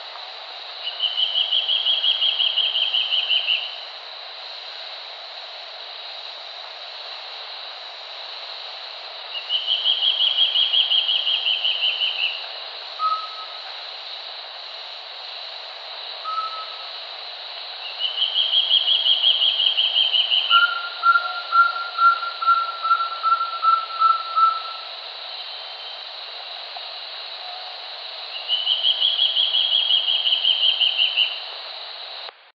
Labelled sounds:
Black-faced Antbird (Myrmoborus myotherinus)
- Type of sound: song